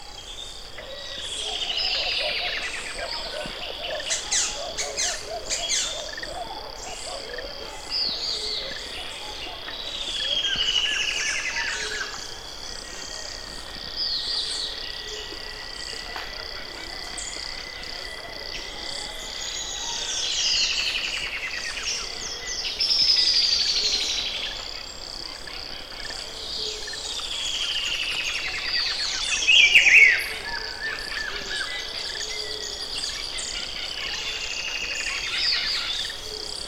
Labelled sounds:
Plain-brown Woodcreeper (Dendrocincla fuliginosa)
- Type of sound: song
- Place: Palmichal area, Carabobo, Venezuela
- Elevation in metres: 600
- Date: 1996-07-22 07:00
- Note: ID certainty 90%. (Archiv. tape 46 side A track 3 seq. A)